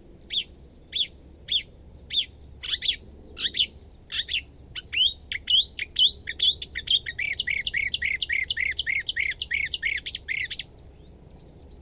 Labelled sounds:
Marsh Warbler (Acrocephalus palustris)
- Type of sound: song